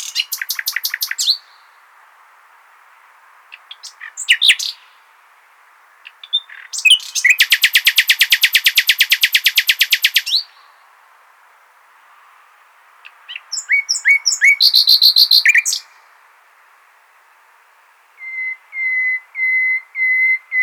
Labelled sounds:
Common Nightingale (Luscinia megarhynchos)
- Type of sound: song